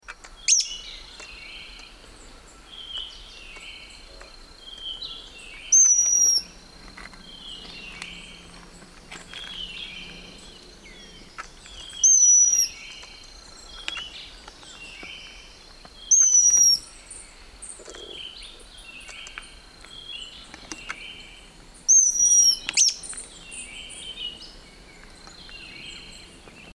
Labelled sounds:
Maroon-belted Chat-Tyrant (Ochthoeca thoracica)
- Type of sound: call, song
- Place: Sacramento Alto, La Paz, BO, Bolivia
- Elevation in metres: 2500
- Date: 2019-10-02 09:10